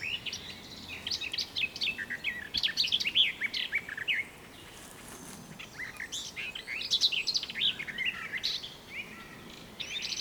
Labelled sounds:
Garden Warbler (Sylvia borin)
- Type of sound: song